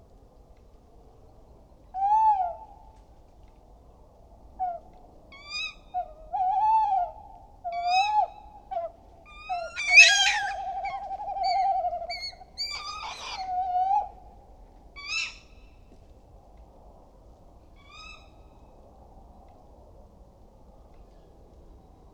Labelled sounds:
Tawny Owl (Strix aluco)